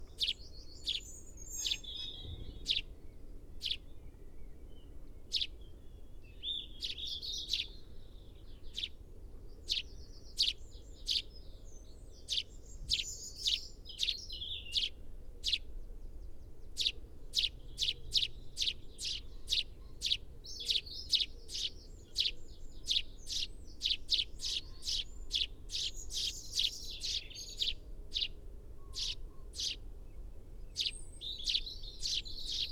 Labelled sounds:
Eurasian Tree Sparrow (Passer montanus)
- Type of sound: call
- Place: Ryedale District (near West Heslerton), North Yorkshire, England, United Kingdom
- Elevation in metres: 170
- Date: 2017-04-05 07:57